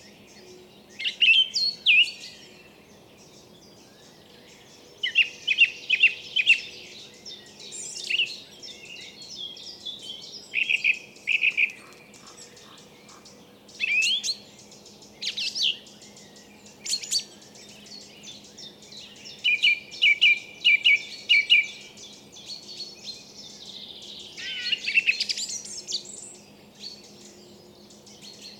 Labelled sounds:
Song Thrush (Turdus philomelos)
- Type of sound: song